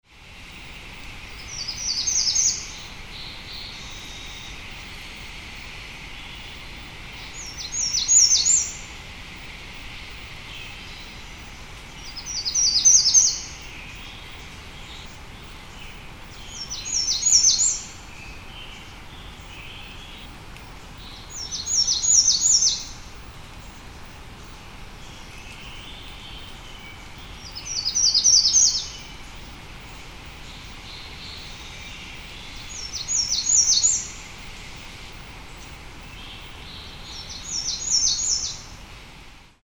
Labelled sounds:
American Redstart (Setophaga ruticilla)
- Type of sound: song
- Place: Newhalem Ponds, Whatcom Co., WA, United States
- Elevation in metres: 145
- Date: 2009-06-25 12:44